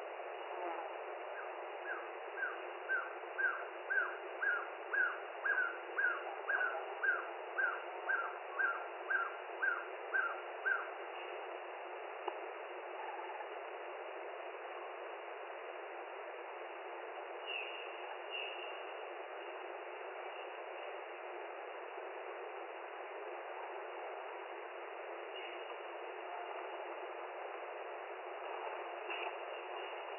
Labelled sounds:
Amazonian Trogon (Trogon ramonianus)
- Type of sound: song